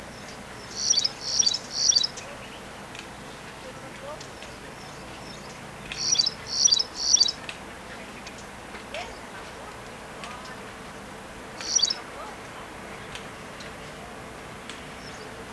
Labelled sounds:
Graceful Prinia (Prinia gracilis)
- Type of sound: call, song
- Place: HaArava Region (near Eilat), Be'er Sheva, South District, Israel
- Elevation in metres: 10
- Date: 2016-04-15 15:26